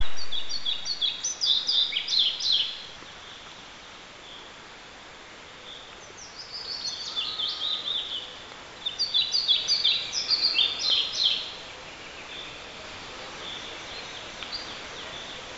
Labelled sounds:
European Pied Flycatcher (Ficedula hypoleuca)
- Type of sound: song
- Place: Zavolzhe, Russian Federation
- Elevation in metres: 120
- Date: 2011-05-09